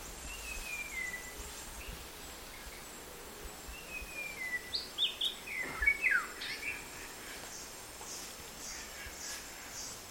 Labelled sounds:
White-vented Shama (Copsychus niger)
- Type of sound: call, song
- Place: Sabang, Palawan, Philippines
- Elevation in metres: 110
- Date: 2015-01-30 09:30